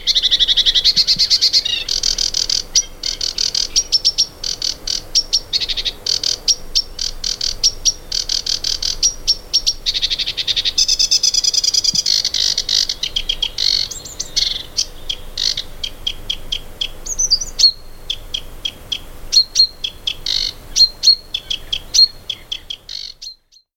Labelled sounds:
Sedge Warbler (Acrocephalus schoenobaenus)
- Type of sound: song